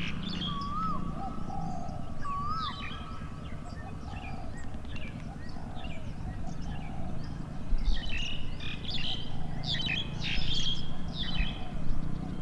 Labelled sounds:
Asian Koel (Eudynamys scolopaceus)
- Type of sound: song